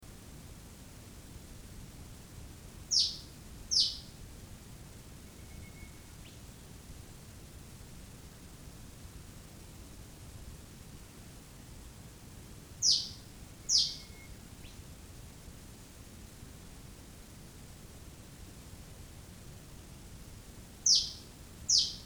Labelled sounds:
Rufous Scrubbird (Atrichornis rufescens)
- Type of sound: call
- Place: Lamington National Park (near O'reilly), Queensland, Australia
- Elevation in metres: 900
- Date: 1992-12-03 08:30
- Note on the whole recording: Obviously, I did not see the indivual vocalize. It was either seeing or recording with this bird